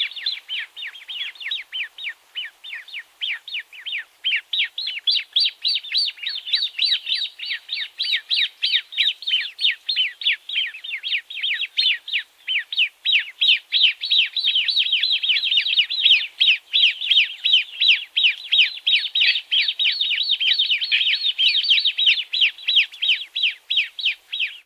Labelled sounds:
Great Crested Grebe (Podiceps cristatus)
- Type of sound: begging call